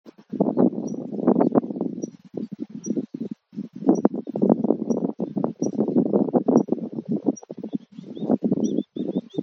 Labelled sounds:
Pale-legged Leaf Warbler (Phylloscopus tenellipes)
- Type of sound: call
- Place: Shanghai, Shanghai, China
- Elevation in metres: 0
- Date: 2020-09-04 10:34